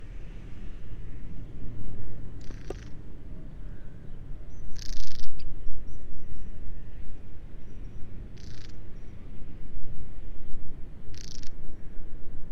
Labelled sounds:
Mistle Thrush (Turdus viscivorus)
- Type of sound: call
- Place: Ryedale District (near Helperthorpe), North Yorkshire, England, United Kingdom
- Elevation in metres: 80
- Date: 2016-12-07 08:47
- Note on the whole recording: Mistle thrush calls ... not filtered ... parabolic ... background noise